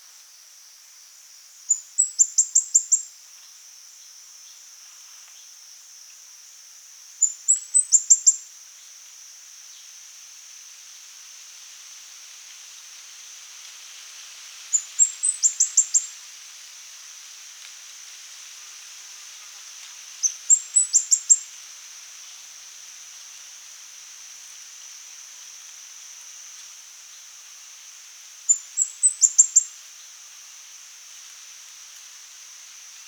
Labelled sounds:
Plain Flowerpecker (Dicaeum minullum)
- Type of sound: song